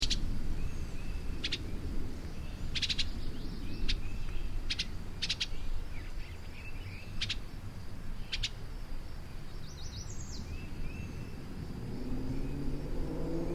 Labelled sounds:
Eastern Bluebird (Sialia sialis)
- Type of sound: call
- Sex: female
- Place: Trail Wood Sanctuary, Hampton, Windham County, Connecticut, United States
- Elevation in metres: 160
- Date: 2014-05-25 17:30
- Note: Female, male and three fledglings in small meadow, in continuous vocal contact with each other. Rain shower recently ended and bird and insect activity increased